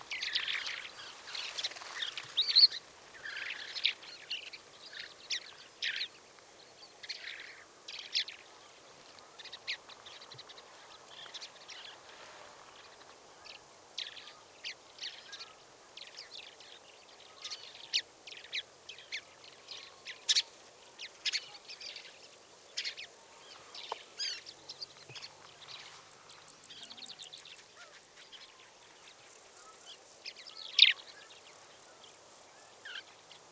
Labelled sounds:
Asian Short-toed Lark (Alaudala cheleensis)
- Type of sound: flight call
- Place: Ögiy, Ulziit, Arkhangai, Mongolia
- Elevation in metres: 1300
- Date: 2022-09-09 08:00